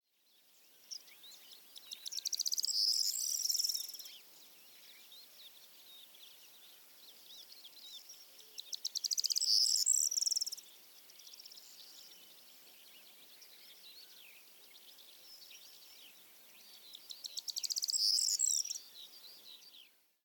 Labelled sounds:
Corn Bunting (Emberiza calandra)
- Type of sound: song
- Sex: male
- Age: adult
- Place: Tierra de Trujillo (near La Aldea del Obispo), Cáceres, Extremadura, Spain
- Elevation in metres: 420
- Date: 2022-04-01 10:00